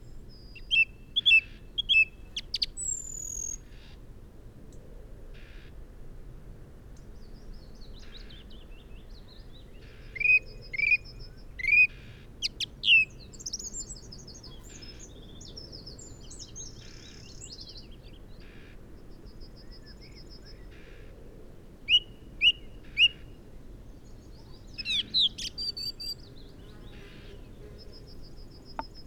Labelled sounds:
Song Thrush (Turdus philomelos)
- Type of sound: song